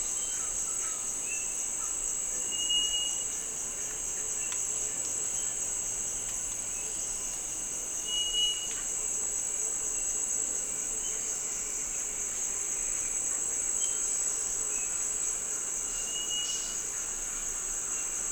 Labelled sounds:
Pale-breasted Illadopsis (Illadopsis rufipennis)
- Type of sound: call
- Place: Ankasa NP Ghana, Ghana
- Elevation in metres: 40
- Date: 2018-02-07 09:00